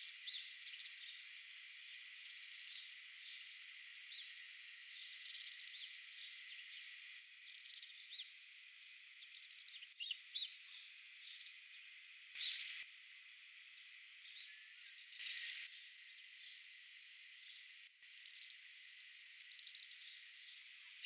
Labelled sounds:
European Serin (Serinus serinus)
- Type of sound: call